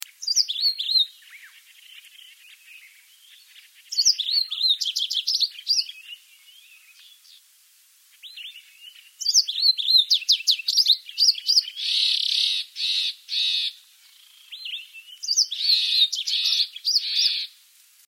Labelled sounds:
Streaky-headed Seedeater (Crithagra gularis)
- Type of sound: song
- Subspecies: humilis
- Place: Bathurst, South Africa
- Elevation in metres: 200
- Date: 2010-09-09 9:08